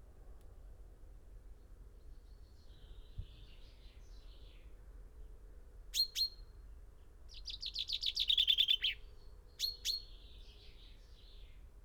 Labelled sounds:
Common Chaffinch (Fringilla coelebs)